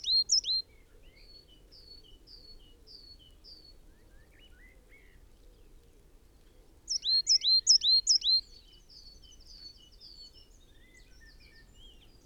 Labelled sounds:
Coal Tit (Periparus ater)